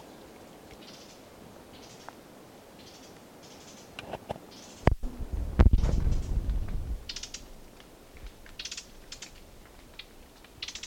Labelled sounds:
Grey-breasted Wood Wren (Henicorhina leucophrys)
- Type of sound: call